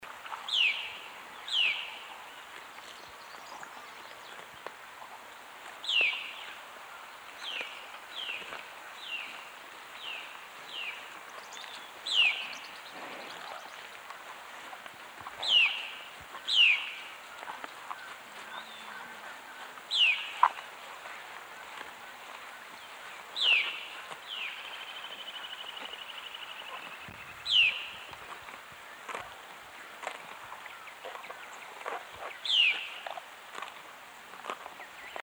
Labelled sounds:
Violaceous Jay (Cyanocorax violaceus)
- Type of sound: call
- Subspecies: violaceus
- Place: Colombia Finca La Pradera, Parroquia Remolinos, Municipio Puerto Lopez, Meta, Colombia
- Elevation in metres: 400
- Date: 2000-04-18